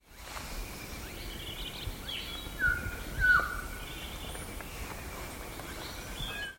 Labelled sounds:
Crested Quetzal (Pharomachrus antisianus)
- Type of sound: song
- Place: Altamira, Barinas, Venezuela
- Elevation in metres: 120
- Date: 2010-01-05 00:00